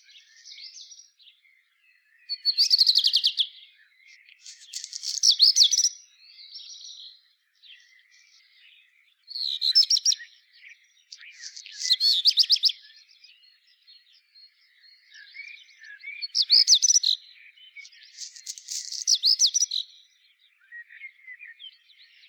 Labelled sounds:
Black Redstart (Phoenicurus ochruros)
- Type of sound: song